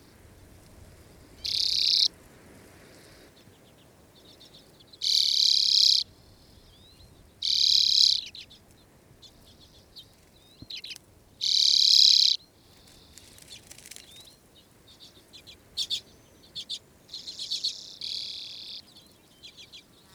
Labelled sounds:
Arctic Redpoll (Acanthis hornemanni)